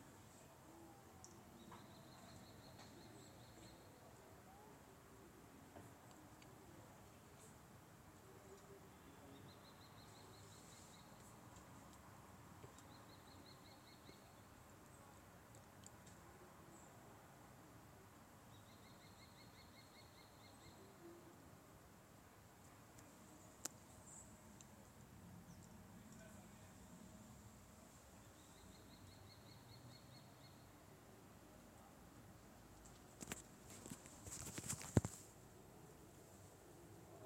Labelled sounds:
Common Kestrel (Falco tinnunculus)
- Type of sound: call